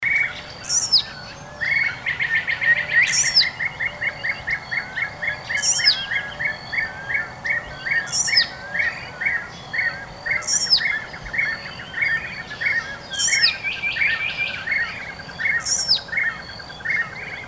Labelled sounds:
Lesser Ground Cuckoo (Morococcyx erythropygus)
- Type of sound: song
- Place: La Paz Department, Honduras
- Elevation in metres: 600
- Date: 2020-08-31 07:00